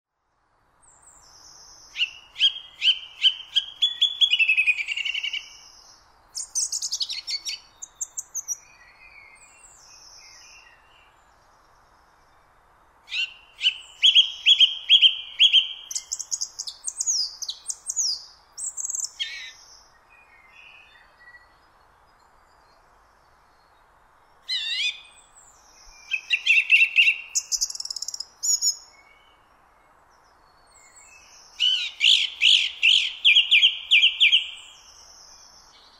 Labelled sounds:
Song Thrush (Turdus philomelos)
- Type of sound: Song
- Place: Stanmore Common, United Kingdom
- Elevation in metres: 130
- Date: 2012-03-11 17:22